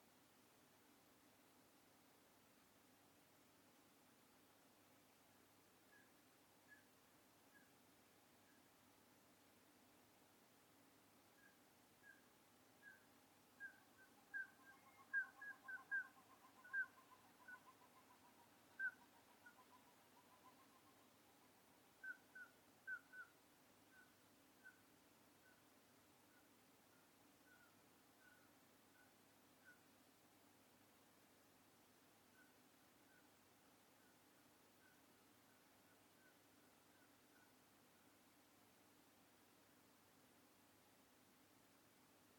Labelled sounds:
Common Scoter (Melanitta nigra)
- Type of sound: nocturnal flight call
- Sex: male
- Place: Great Britain (near Nafferton), East Riding of Yorkshire, England, United Kingdom
- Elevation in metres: 10
- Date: 2020-04-19 01:19
- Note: Calls from a small flock of Common Scoter recorded flying over my garden at 01:19 including wing noise. All calls seemingly male type